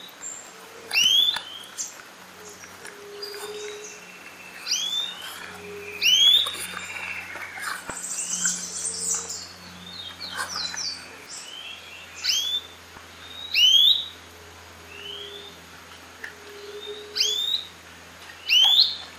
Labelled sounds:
Ochre-cheeked Spinetail (Synallaxis scutata)
- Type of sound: song